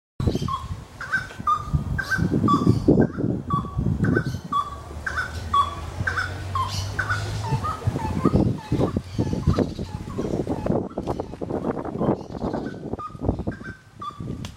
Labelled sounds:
Grey-cowled Wood Rail (Aramides cajaneus)
- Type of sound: song
- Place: Guaramiranga, Guaramiranga, State of Ceará, Brazil
- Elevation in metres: 850
- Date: 2015-01-01 16:00
- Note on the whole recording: Gravei o áudio no final da tarde, não consegui ver as aves, então decidi fazer a gravação do áudio para não perder o momento